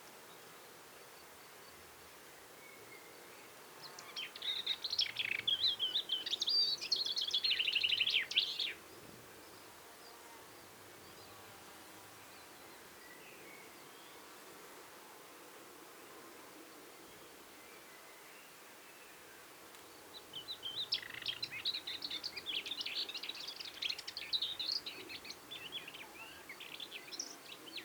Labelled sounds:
Lesser Whitethroat (Curruca curruca)
- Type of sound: song